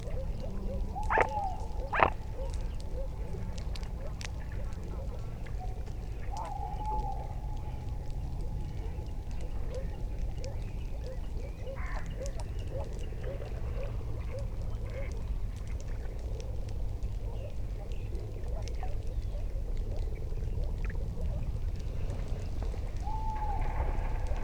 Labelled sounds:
Mute Swan (Cygnus olor)
- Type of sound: call
- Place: Grystaviken, Enköping, Uppsala län, Sweden
- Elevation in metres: 0
- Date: 2023-04-27 21:09